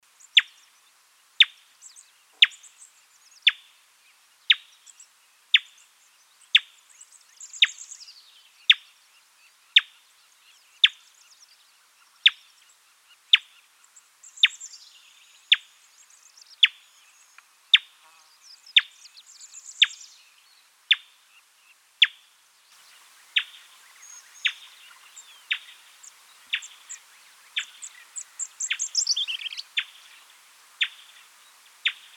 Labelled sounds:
Grey Wren-Warbler (Calamonastes simplex)
- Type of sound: song
- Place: Samburu National Reserve, Samburu County, Kenya
- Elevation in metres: 950
- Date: 2018-11-18 08:16